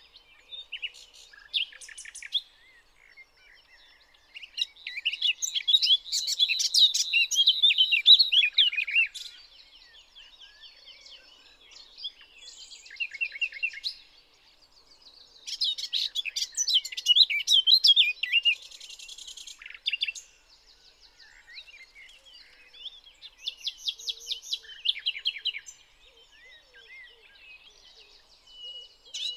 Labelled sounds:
Eurasian Blackcap (Sylvia atricapilla)
- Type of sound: song